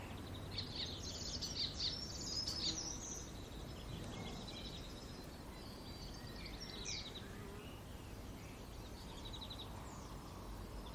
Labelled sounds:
Icterine Warbler (Hippolais icterina)
- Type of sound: song
- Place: Peine (near Edemissen), Niedersachsen, Germany
- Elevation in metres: 60
- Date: 2021-05-16 19:36
- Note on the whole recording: Tascam DR-05X - recording not modified. At the edge of a village in oak trees. Some pedestrians talking in the background